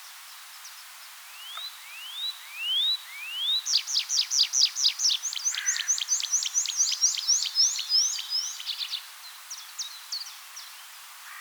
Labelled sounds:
Tree Pipit (Anthus trivialis)
- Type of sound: song
- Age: adult
- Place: Haspelmoor, Oberbayern, Bayern, Germany
- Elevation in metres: 550
- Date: 2018-04-17 08:30